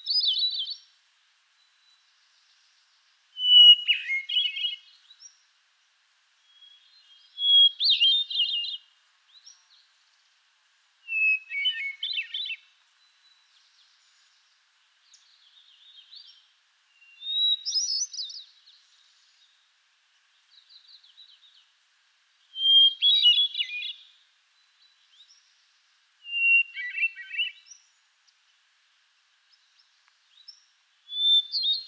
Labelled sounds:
Hermit Thrush (Catharus guttatus)
- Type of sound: song